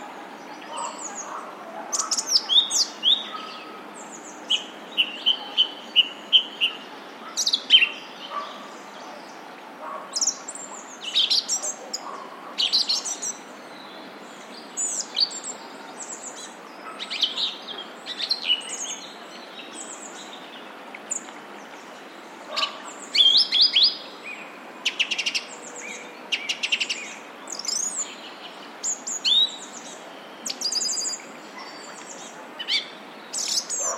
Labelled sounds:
Song Thrush (Turdus philomelos)
- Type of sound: song